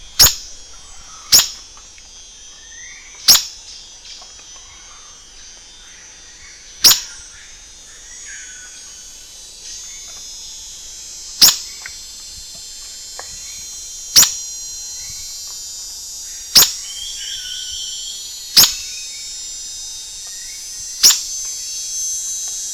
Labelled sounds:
Black-tailed Leaftosser (Sclerurus caudacutus)
- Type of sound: call
- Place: Caracaraí, Roraima, Brazil
- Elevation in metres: 100
- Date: 2016-01-21 08:00